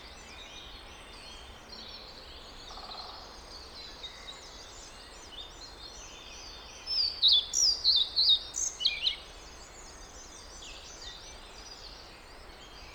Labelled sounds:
European Pied Flycatcher (Ficedula hypoleuca)
- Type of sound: song